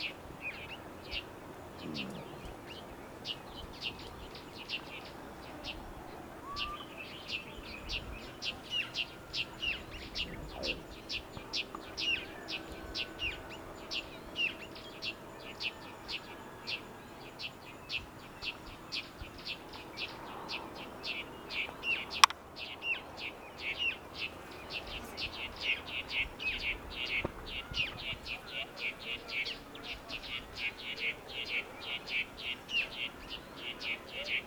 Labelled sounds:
Western Black-headed Batis (Batis erlangeri)